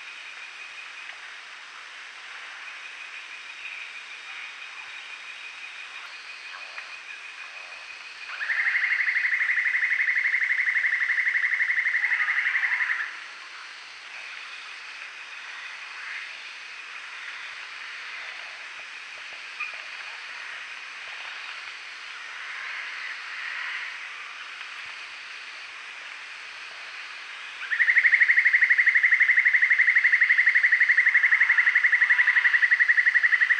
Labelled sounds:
White-necked Puffbird (Notharchus hyperrhynchus)
- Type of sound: song